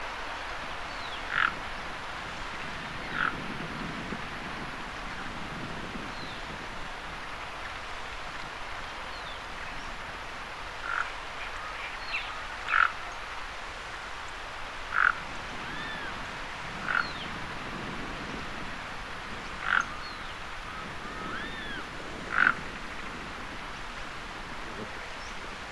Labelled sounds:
Toco Toucan (Ramphastos toco)
- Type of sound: song
- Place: Pantanal, Pixaim area, Mato Grosso, Brazil
- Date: 2005-07-31 15:00
- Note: ID certainty 90%. (Archiv. tape 379 side A track 9 seq. A)